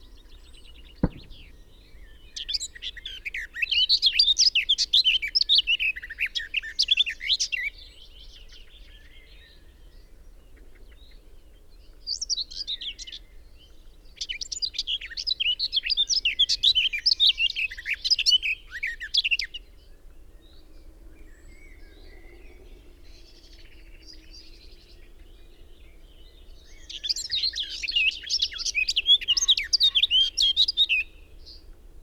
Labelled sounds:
Garden Warbler (Sylvia borin)
- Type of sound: song